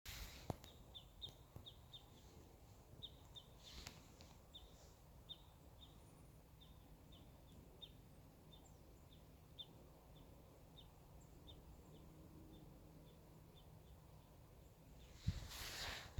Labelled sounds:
Parrot Crossbill (Loxia pytyopsittacus)
- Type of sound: call, flight call
- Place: Uppsala, Uppsala, Uppsala län, Sweden
- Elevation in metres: 50
- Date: 2018-09-21 09:00
- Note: Parrot or red crossbill. Please help me identify!